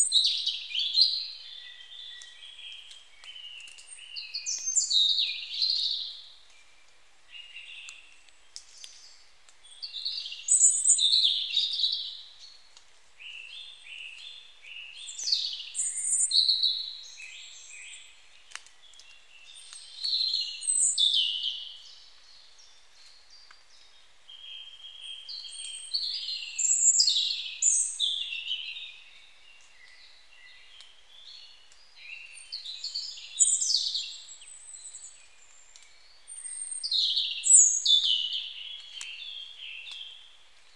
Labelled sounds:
European Robin (Erithacus rubecula)
- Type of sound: song